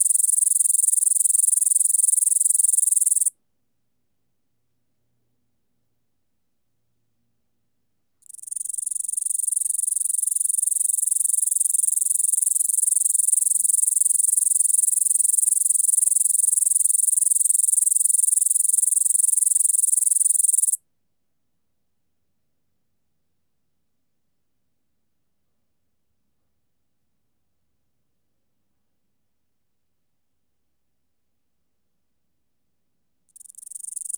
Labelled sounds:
Upland Green Bush-cricket (Tettigonia cantans)
- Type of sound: calling song